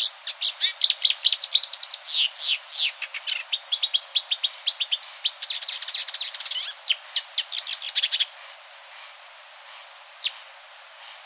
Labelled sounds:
Marsh Warbler (Acrocephalus palustris)